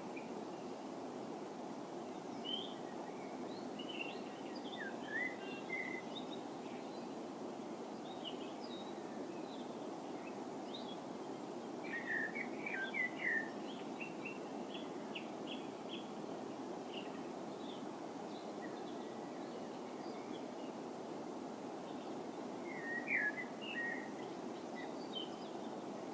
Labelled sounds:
Common Blackbird (Turdus merula)
- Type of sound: song